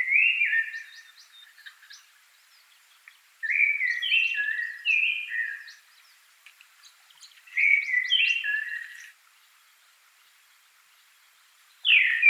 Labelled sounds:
Chinese Thrush (Turdus mupinensis)
- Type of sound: song